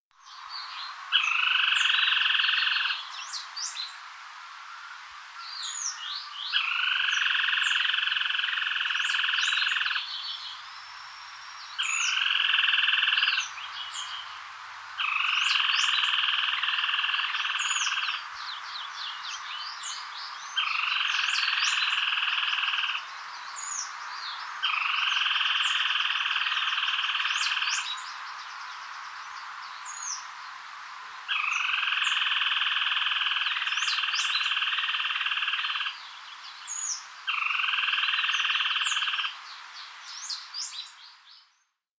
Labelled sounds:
Tschudi's Tapaculo (Scytalopus acutirostris)